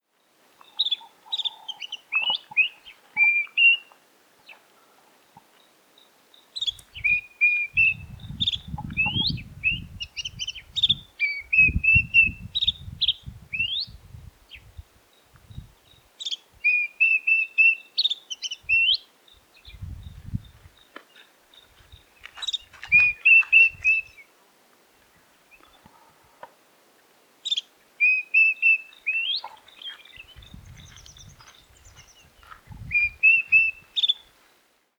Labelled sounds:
Orange River White-eye (Zosterops pallidus)
- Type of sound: call, song
- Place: Bloemfontein, Free State, South Africa
- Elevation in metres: 1400
- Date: 2018-10-16 18:20
- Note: Bird calling in garden in Bayswater, Bloemfontein, South Africa. Amplification Peak -3.0dB, Noise Reduction 12dB, High Pass Filter 300hz 12dB